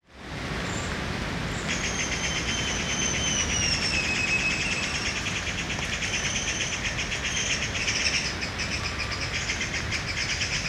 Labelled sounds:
Rufous Sibia (Heterophasia capistrata)
- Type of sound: call
- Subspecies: nigriceps
- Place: Shivapuri National Park, Kathmandu, Bagmati Province, Nepal
- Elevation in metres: 2400
- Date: 2023-03-13 17:00